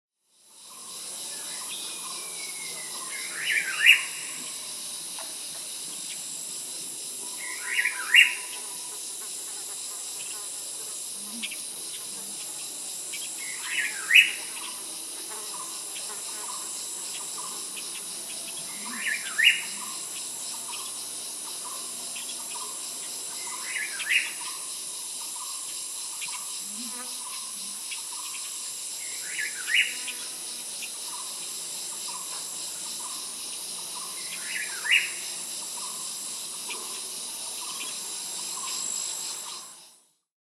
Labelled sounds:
Malayan Laughingthrush (Trochalopteron peninsulae)
- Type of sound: song
- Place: Fraser's Hill, Pahang, Malaysia
- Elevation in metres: 1200
- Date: 2019-09-15 09:30